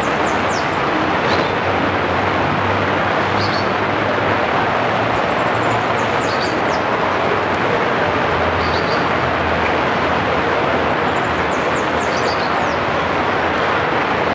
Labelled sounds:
Violaceous Euphonia (Euphonia violacea)
- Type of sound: call